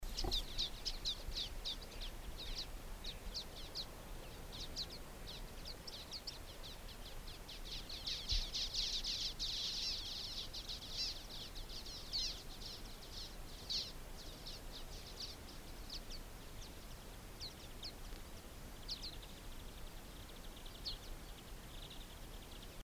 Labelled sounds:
Common Waxbill (Estrilda astrild)
- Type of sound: call
- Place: Lagoa de Santo André - Ringing station, Portugal
- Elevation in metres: 30
- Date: 2015-10-02 17:00